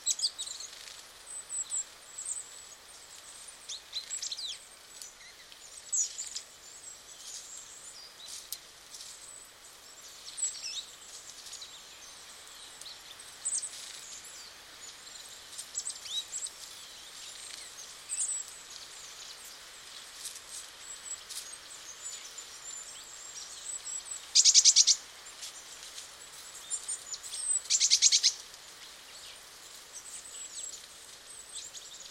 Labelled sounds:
Goldcrest (Regulus regulus)
- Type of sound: subsong